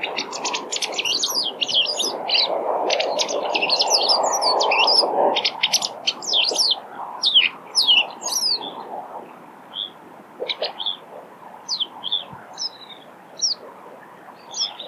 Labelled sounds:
White Wagtail (Motacilla alba)
- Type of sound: song